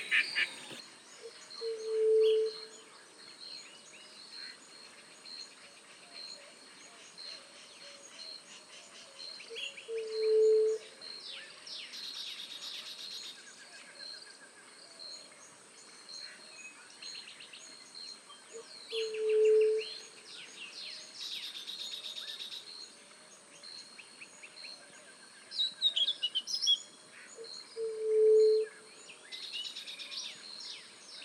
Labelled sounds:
White-tipped Dove (Leptotila verreauxi)
- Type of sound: song